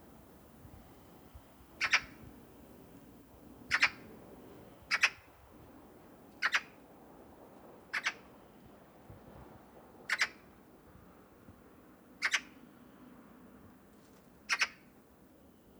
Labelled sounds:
Eurasian Magpie (Pica pica)